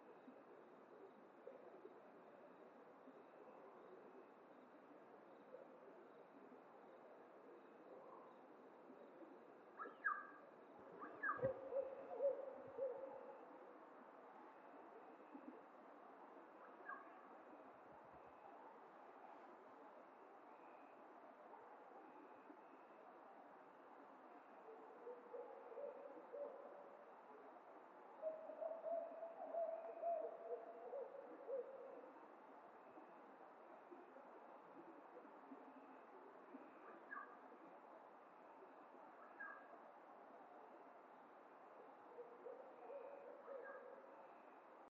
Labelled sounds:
Fulvous Owl (Strix fulvescens)
- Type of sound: song